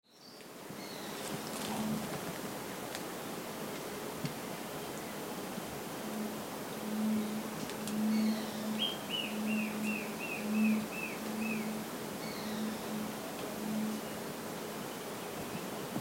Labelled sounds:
Red-ruffed Fruitcrow (Pyroderus scutatus)
- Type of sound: song
- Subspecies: masoni
- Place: Río Blanco (Parte Alta), Cordillera del Cóndor, Ecuador
- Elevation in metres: 2100
- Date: 2017-09-04 07:30
- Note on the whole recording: Paper - Check List